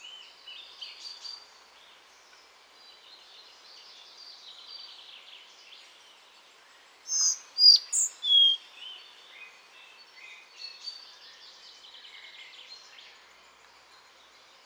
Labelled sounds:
Collared Flycatcher (Ficedula albicollis)
- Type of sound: song